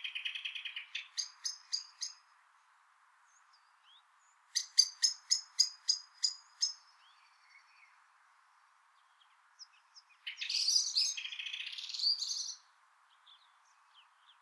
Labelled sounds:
Common Blackbird (Turdus merula)
- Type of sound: alarm call